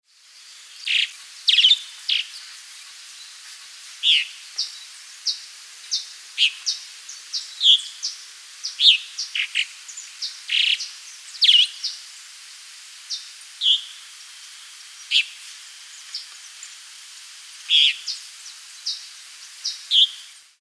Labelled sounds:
Southern Martin (Progne elegans)
- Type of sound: song
- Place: Termas de Caimancito, Jujuy, Argentina
- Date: 2005-08-02